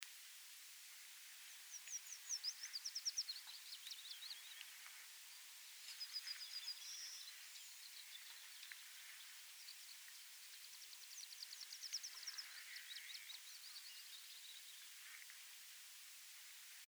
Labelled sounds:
Willow Warbler (Phylloscopus trochilus)
- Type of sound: song
- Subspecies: acredula
- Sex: male
- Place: Virtsu, Estonia
- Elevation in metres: 20
- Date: 2018-05-08 09:00